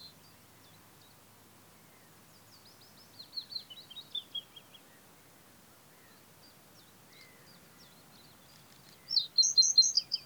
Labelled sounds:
Common Reed Bunting (Emberiza schoeniclus)
- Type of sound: song